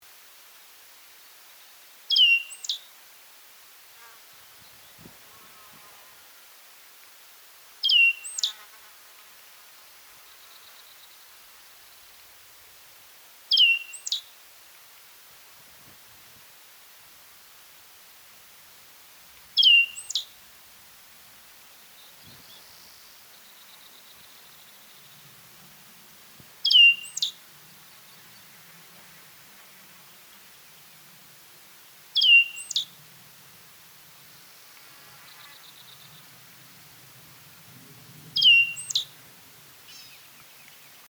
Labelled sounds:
Spotted Towhee (Pipilo maculatus)
- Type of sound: song, alternate song
- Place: Nye County, Nevada, United States
- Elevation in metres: 2300
- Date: 2019-06-10 10:30